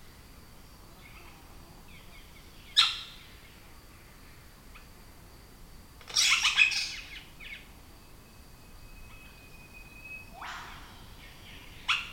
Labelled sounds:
Tooth-billed Bowerbird (Scenopoeetes dentirostris)
- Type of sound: song